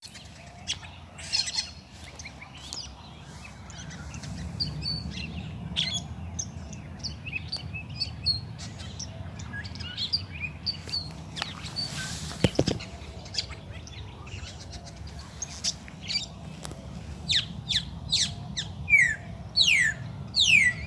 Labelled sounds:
Australasian Figbird (Sphecotheres vieilloti)
- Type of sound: song
- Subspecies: ashbyi
- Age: adult
- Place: Charles Darwin University, Darwin Municipality, Northern Territory, Australia
- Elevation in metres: 10
- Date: 2021-05-22 07:59
- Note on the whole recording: vocalisations from flock feeding in fig tree